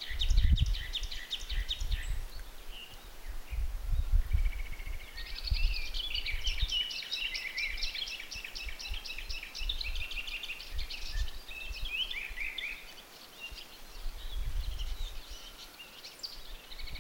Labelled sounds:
Garden Warbler (Sylvia borin)
- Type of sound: song